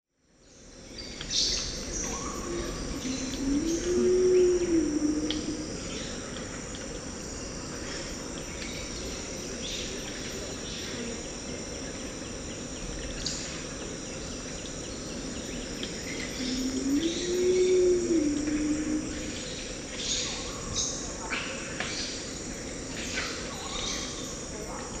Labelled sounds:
Purple-tailed Imperial Pigeon (Ducula rufigaster)
- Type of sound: song
- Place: near Malagufuk, Klasow Valley, Sorong, Papua Barat, Indonesia
- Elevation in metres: 100
- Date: 2019-08-17 07:30